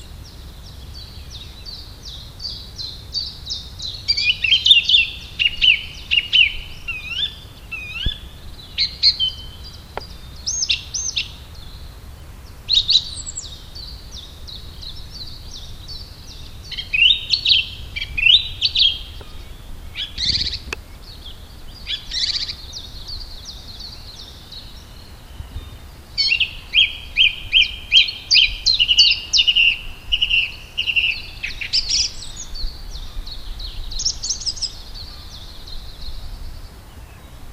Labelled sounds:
Song Thrush (Turdus philomelos)
- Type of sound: song